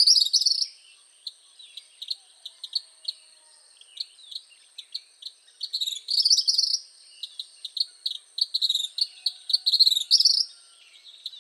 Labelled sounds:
Tropical Kingbird (Tyrannus melancholicus)
- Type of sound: dawn song